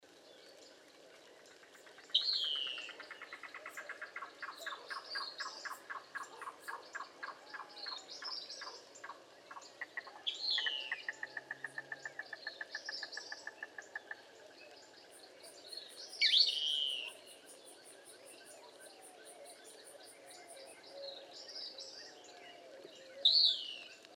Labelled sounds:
Yellow-billed Cuckoo (Coccyzus americanus)
- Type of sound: call, duet
- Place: Parque La Colorada, Álamos, Sonora, Mexico
- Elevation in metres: 400
- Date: 2018-07-27 05:29